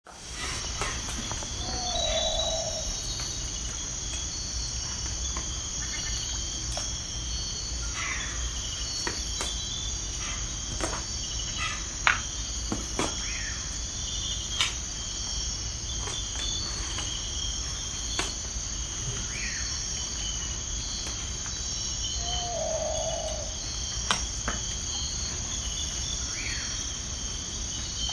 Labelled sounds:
Great Potoo (Nyctibius grandis)
- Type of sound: song
- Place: Centro de Investigación y Conservación de Río Los Amigos (CICRA), Peru
- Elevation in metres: 260
- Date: 2018-07-18 05:00